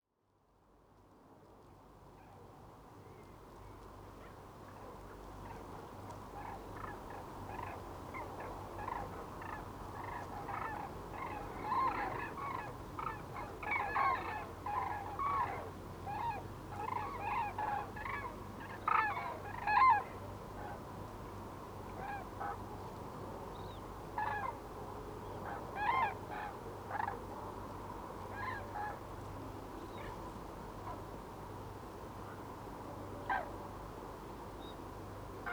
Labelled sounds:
Common Crane (Grus grus)
- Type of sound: call, flight call
- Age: adult, juvenile
- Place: Robertsfors Ö, Robertsfors Municipality, Västerbottens län, Sweden
- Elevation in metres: 0
- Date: 2023-09-24 12:30
- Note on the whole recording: Migrating flock overhead